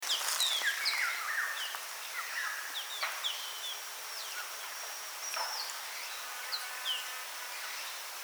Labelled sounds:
Orange-winged Pytilia (Pytilia afra)
- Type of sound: flight call
- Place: Dzalanyama Forest Reserve, southern access road, Central Region, Malawi
- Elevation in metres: 1200
- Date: 2015-11-26 12:29
- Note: Calls after flushing off ground